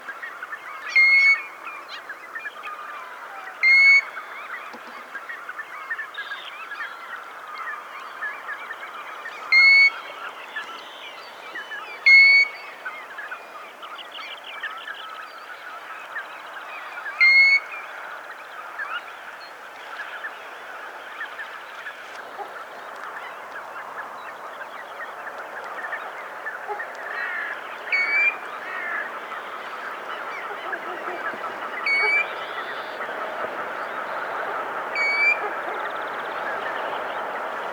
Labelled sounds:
European Golden Plover (Pluvialis apricaria)
- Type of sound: call, song
- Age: adult
- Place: Lakjosen, Tisnes, Tromsø, Troms og Finnmark, Norway
- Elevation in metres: 0
- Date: 2020-05-17 18:30
- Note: Flock of birds feeding and talking on mudflat. MixPre3 II Telinga small parabola stereo-mic